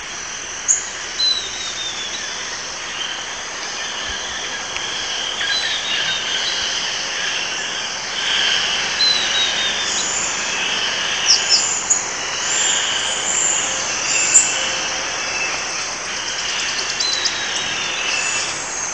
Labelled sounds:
Yellow-bellied Tyrannulet (Ornithion semiflavum)
- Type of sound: song
- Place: Palenque ruins, Chiapas, Mexico
- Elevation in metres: 50
- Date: 1998-11-21 07:00
- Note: ID certainty 100%. (Archiv. tape 70 side B track 33 seq. A)